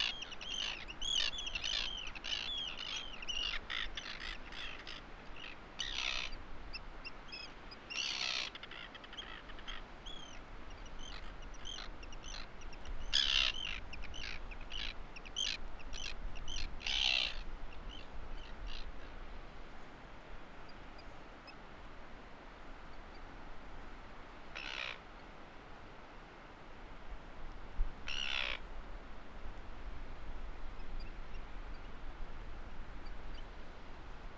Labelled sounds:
Arctic Tern (Sterna paradisaea)
- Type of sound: flight call